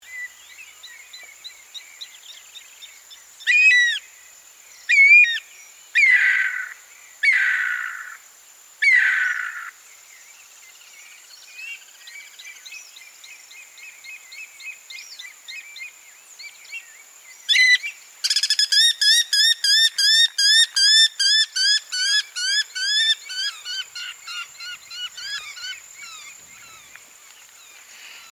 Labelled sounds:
Guira Cuckoo (Guira guira)
- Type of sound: call
- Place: Cachoeiras de Macacu, Rio de Janeiro, Brazil
- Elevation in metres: 60
- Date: 2017-10-20 09:30
- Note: From sparse trees on edge of road going through pastures, about 40ft away